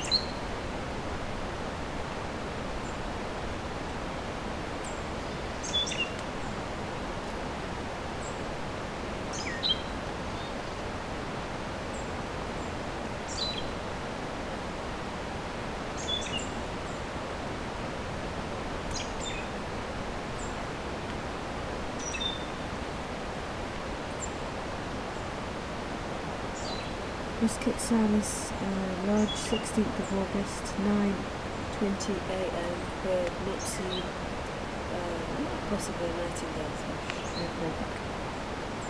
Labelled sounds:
Large-footed Finch (Pezopetes capitalis)
- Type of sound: song